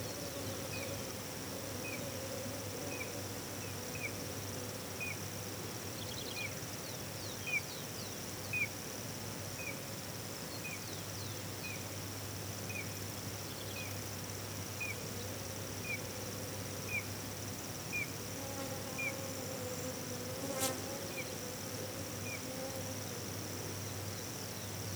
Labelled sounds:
Collared Crescentchest (Melanopareia torquata)
- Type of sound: song
- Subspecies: rufescens
- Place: Chapada das Perdizes, Carrancas, State of Minas Gerais, Brazil
- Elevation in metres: 1500
- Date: 2021-11-18 08:30